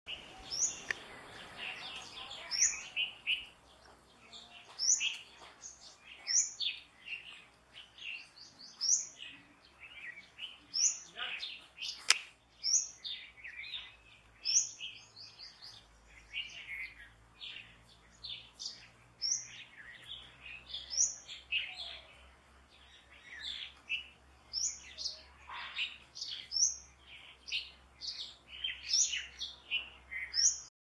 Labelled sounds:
Vigors's Sunbird (Aethopyga vigorsii)
- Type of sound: call
- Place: shoolpaneshwar wild life sanctuary, India
- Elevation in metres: 380
- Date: 2016-04-08 16:00